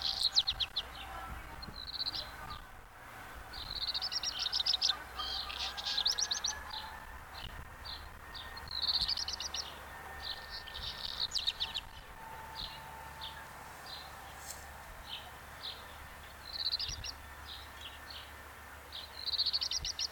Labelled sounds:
Common Redstart (Phoenicurus phoenicurus)